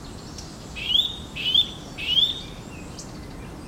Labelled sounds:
Eurasian Nuthatch (Sitta europaea)
- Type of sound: song
- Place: Vila Real, Vila Real, Portugal
- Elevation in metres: 500
- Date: 2017-03-13 10:30